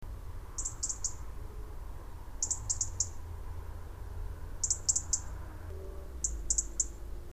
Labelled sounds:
European Robin (Erithacus rubecula)
- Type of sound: call
- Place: F44 - LA-CHAPELLE-SUR-ERDRE, La Grimaudiere, France
- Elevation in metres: 40
- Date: 2010-02-17